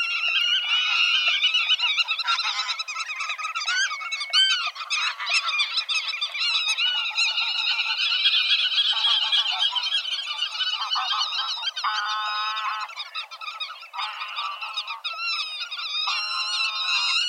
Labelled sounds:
Black-tailed Godwit (Limosa limosa)